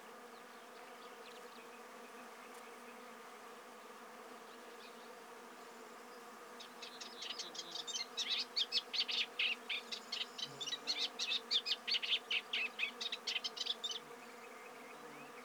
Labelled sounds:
Eastern Olivaceous Warbler (Iduna pallida)
- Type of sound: song